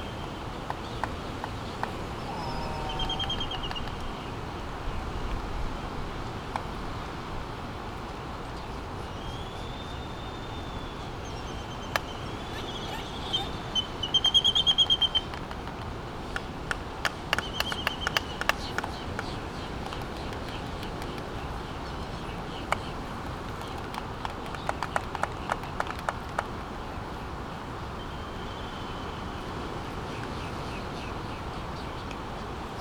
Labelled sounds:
Laysan Albatross (Phoebastria immutabilis)
- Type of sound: display